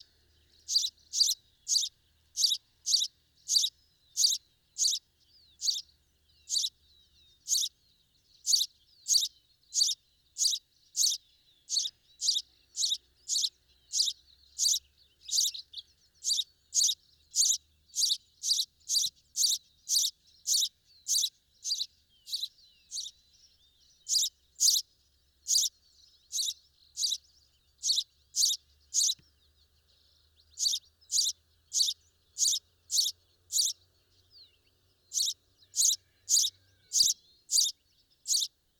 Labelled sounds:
House Sparrow (Passer domesticus)
- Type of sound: song
- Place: MX - Oaxaca - SAn Agustin Etla viejo camino a San Pablo, Mexico
- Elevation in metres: 1700
- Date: 2020-07-16 08:00